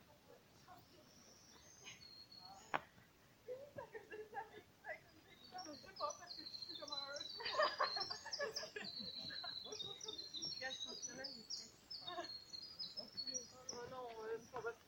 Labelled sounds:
Winter Wren (Troglodytes hiemalis)
- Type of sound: song
- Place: Saint-Roch-de-Mékinac, Le Centre-de-la-Mauricie, Québec, Canada
- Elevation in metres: 320
- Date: 2019-07-20 11:05